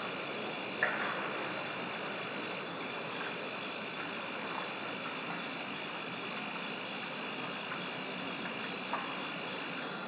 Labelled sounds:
Philippine Megapode (Megapodius cumingii)
- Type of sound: song